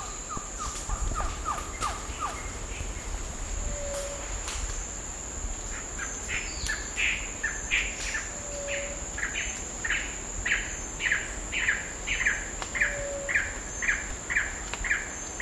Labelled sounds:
Grey Antbird (Cercomacra cinerascens)